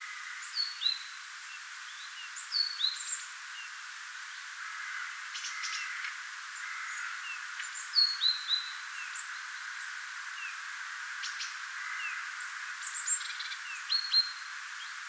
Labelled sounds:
Great Tit (Parus major)
- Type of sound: call
- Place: Siebentischwald, Augsburg, Bavarian Swabia, Bavaria, Germany
- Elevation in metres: 500
- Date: 2014-09-23